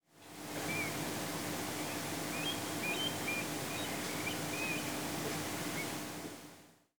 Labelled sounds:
Eurasian Stone-curlew (Burhinus oedicnemus)
- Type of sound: nocturnal flight call
- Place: Cordes-sur-Ciel, Tarn, Occitanie, France
- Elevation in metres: 280
- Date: 2023-02-22 04:55
- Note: d100 + em172 module